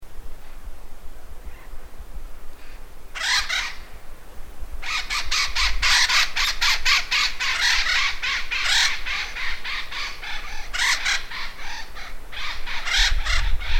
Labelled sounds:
Acorn Woodpecker (Melanerpes formicivorus)
- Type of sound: call
- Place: Sunny Flat CG, Cave Creek Canyon, Cochise Co., Arizona, United States
- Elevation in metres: 1600
- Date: 2013-12-31 16:55
- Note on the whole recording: Extended cut, same recording session and individuals as XC173144. Incessant calls given by pair of birds perched on upper parts of sycamores near campground, about 20m from recordist. Calling more urgent at the beginning of the cut. Habitat is Madrean pine/juniper canyon woodlands